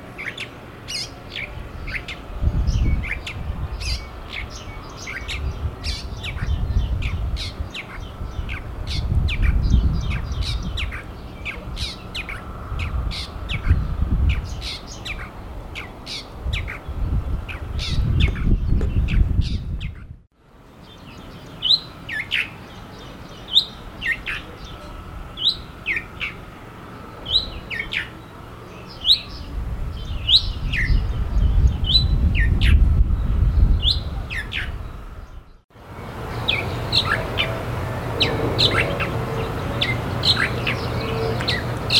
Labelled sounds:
San Cristobal Mockingbird (Mimus melanotis)
- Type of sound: song